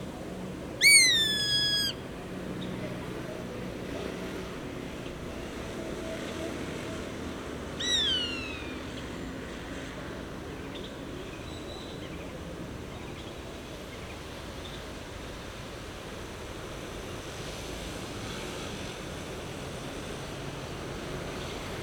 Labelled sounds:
Grey Hawk (Buteo plagiatus)